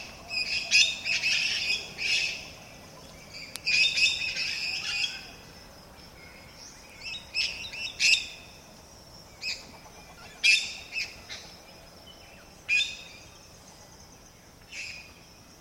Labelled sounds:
Brown-necked Parrot (Poicephalus fuscicollis)
- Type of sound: call
- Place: Xanadu Farm, Lusaka, Zambia
- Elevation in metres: 1300
- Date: 2014-11-13 06:00